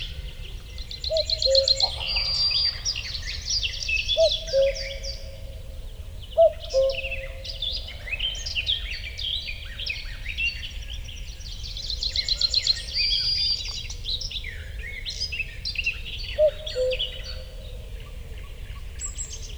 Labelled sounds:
Common Cuckoo (Cuculus canorus)
- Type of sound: song
- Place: Veckholms skjutfält, Uppland, Sweden
- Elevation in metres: 40
- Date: 2021-05-22 04:22
- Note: SNR 30dB(ISO/ITU)